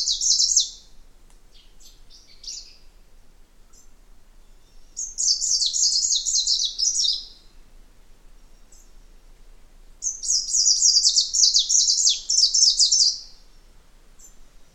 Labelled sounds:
Greenish Warbler (Phylloscopus trochiloides)
- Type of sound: song